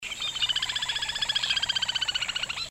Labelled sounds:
Little Grebe (Tachybaptus ruficollis)
- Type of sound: call
- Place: Pantà de Camelis, Segrià, Catalunya, Spain
- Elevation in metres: 0
- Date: 2009-06-06 18:15